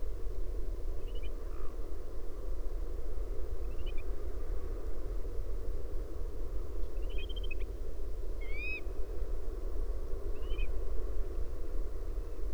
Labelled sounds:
Little Grebe (Tachybaptus ruficollis)
- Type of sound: call
- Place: Tacumshin Lake (East End), County Wexford, Ireland
- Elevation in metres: 0
- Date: 2023-08-09 04:30